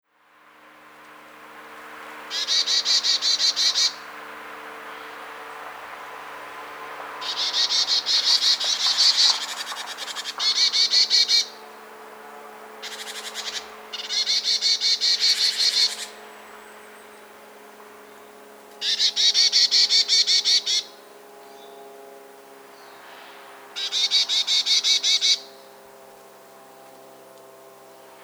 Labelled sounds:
Marsh Tit (Poecile palustris)
- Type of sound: alarm call
- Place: Naturpark Stromberg-Heuchelberg, Baden-Württemberg, Germany
- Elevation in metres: 400
- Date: 2014-11-22
- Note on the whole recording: Probably alarming at me. Late afternoon in mixed forest